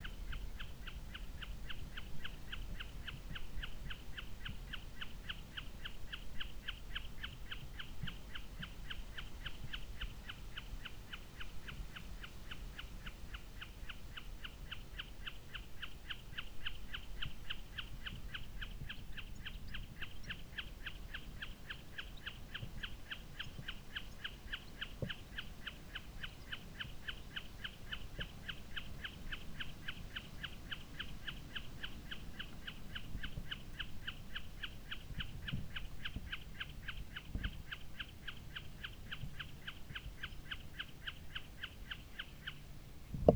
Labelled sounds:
Common Snipe (Gallinago gallinago)
- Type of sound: song
- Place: Escampadouro, Angra do Heroísmo, Azores, Portugal
- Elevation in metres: 500
- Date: 2023-06-30 15:49